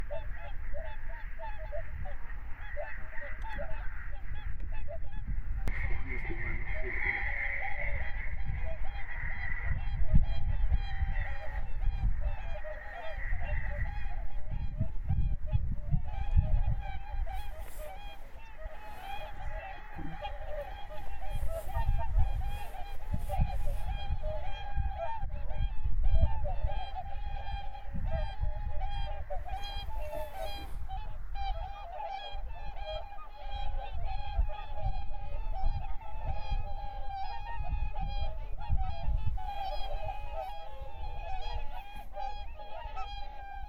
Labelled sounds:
Whooper Swan (Cygnus cygnus)
- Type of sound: call, song
- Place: Celle (near Eldingen), Niedersachsen, Germany
- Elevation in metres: 60
- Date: 2021-01-17 13:00